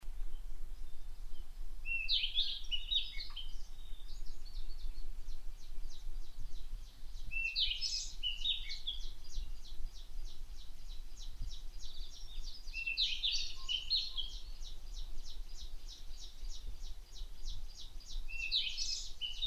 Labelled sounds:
Green-backed Flycatcher (Ficedula elisae)
- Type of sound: song
- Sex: male
- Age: adult
- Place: Lingkongshan, Changzhi, Shanxi, China
- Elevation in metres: 1700
- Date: 2023-07-01 06:30